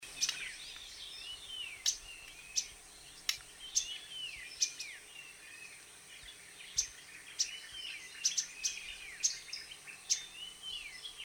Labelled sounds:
Thick-billed Flowerpecker (Dicaeum agile)
- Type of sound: call
- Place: Pale-Velsao, Goa, India
- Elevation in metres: 10
- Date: 2016-10-07 07:30